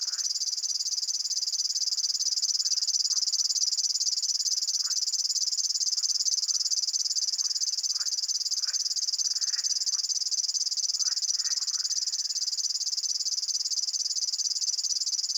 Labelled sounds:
River Warbler (Locustella fluviatilis)
- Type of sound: song